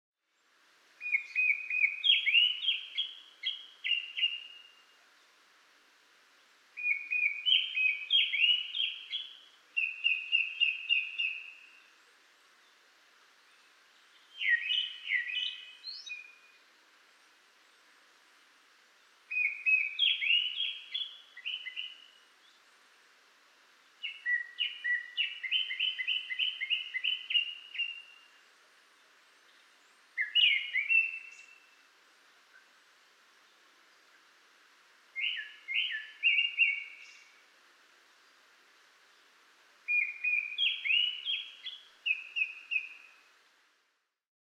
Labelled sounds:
Japanese Thrush (Turdus cardis)